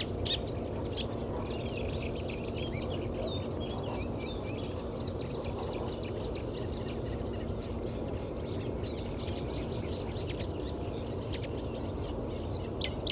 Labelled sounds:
African Reed Warbler (Acrocephalus baeticatus)
- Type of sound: song